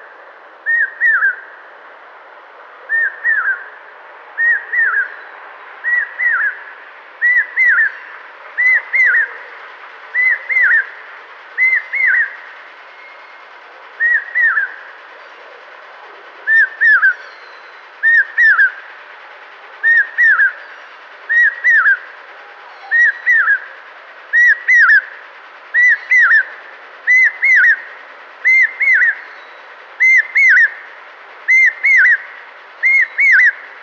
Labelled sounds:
Common Hawk-Cuckoo (Hierococcyx varius)
- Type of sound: song